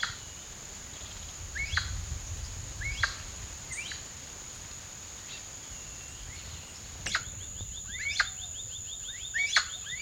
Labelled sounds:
Grey-headed Chachalaca (Ortalis cinereiceps)